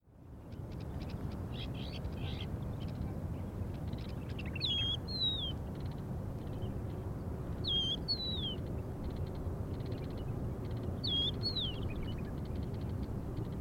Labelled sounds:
Crested Lark (Galerida cristata)
- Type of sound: song
- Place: Al Wathba Wetland Reserve, United Arab Emirates
- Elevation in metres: 20
- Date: 2019-04-27 08:30
- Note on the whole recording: Single bird singing at close range from slightly elevated perch, of low dry bush on a dune hummock